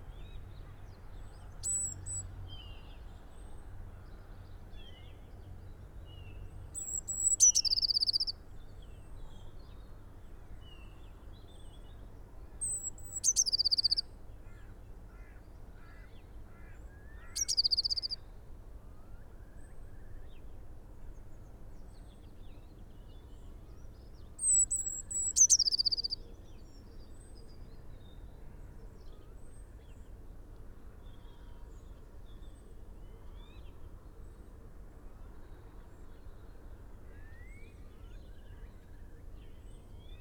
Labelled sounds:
Eurasian Blue Tit (Cyanistes caeruleus)